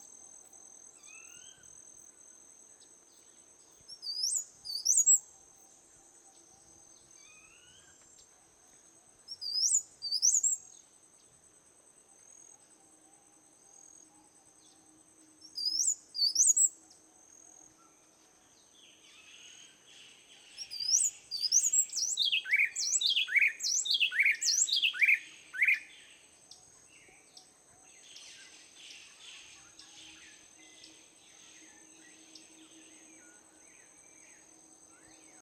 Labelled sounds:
Canebrake Wren (Cantorchilus zeledoni)
- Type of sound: song